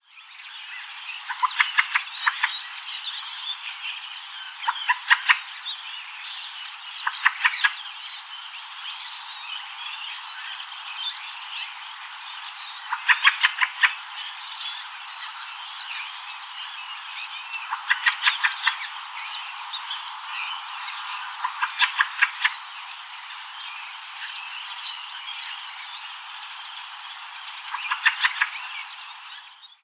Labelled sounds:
Fieldfare (Turdus pilaris)
- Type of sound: call
- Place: Wiemerstedter Gehoelz, Dithmarschen, Schleswig-Holstein, Germany
- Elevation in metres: 7
- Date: 2012-04-07
- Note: at the rim of a mixed dedicuous forest